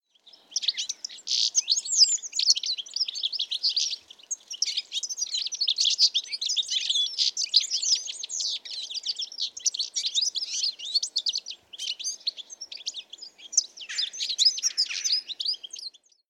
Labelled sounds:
European Goldfinch (Carduelis carduelis)
- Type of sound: call
- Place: Umeå stad, Västerbottens län, Sweden
- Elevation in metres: 10
- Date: 2021-01-01 08:30